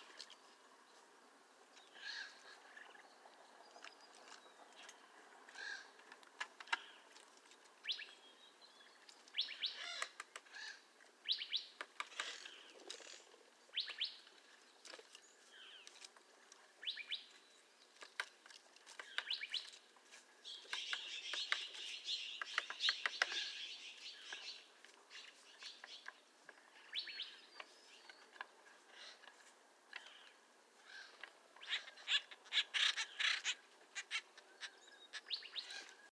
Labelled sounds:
Acorn Woodpecker (Melanerpes formicivorus)
- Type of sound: call